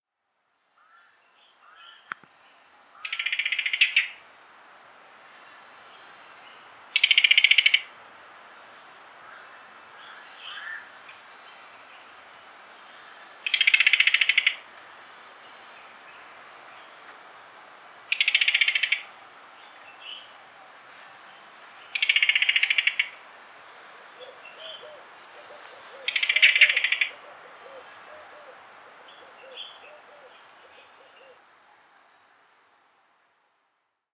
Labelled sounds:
Yellow-crowned Gonolek (Laniarius barbarus)
- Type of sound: song
- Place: Serrekunda, Kanifing Municipal Council, West Coast Region, Gambia
- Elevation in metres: 10
- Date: 2018-10-18 19:31